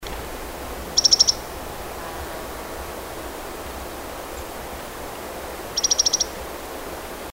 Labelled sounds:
Rufous-breasted Accentor (Prunella strophiata)
- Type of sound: call
- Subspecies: strophiata
- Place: Forest below Takstang Monastery, Paro, Bhutan
- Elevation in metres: 2600
- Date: 2012-11-05 08:00